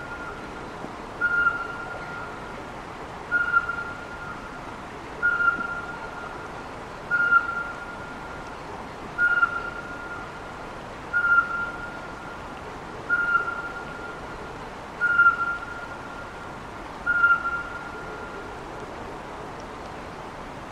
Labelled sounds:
Eurasian Pygmy Owl (Glaucidium passerinum)
- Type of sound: song